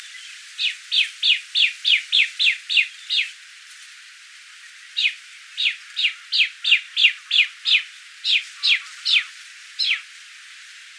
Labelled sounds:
Striated Babbler (Argya earlei)
- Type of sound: call
- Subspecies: sonivia
- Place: Kot Qaim Khan, Ferozepur, Punjab, India
- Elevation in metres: 200
- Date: 2018-12-28 16:00